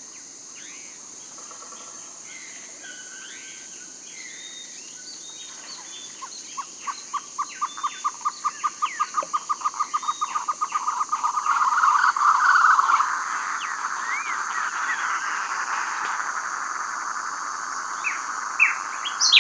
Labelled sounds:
Greater Ani (Crotophaga major)
- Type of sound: chorus